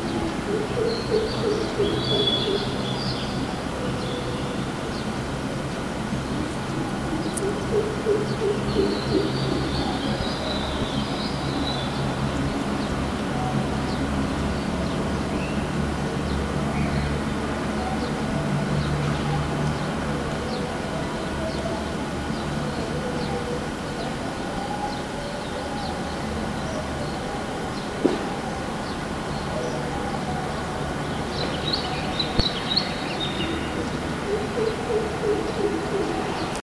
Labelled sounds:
Greater Coucal (Centropus sinensis)
- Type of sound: song